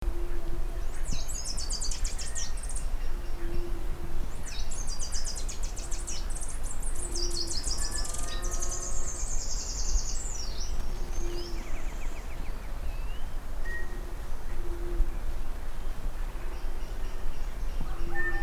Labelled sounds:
Tricolored Brushfinch (Atlapetes tricolor)
- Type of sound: song
- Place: Distrito Metropolitano de Quito, Pichincha, Parroquia Nanegalito, Nueva Granada, Hacienda Los Yumbos, Ecuador
- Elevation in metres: 1600
- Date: 2020-08-30 06:47